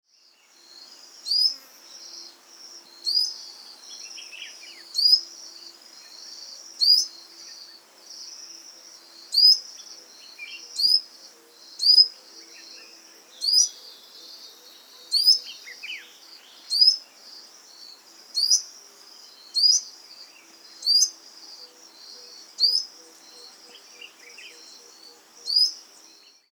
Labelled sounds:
Collared Sunbird (Hedydipna collaris)
- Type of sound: call
- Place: Kamfinsa Area, Copperbelt Province, Zambia
- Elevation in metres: 1200
- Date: 2020-02-21